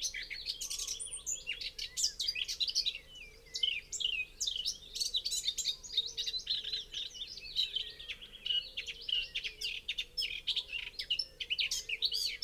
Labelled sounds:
Eurasian Blackcap (Sylvia atricapilla)
- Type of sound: song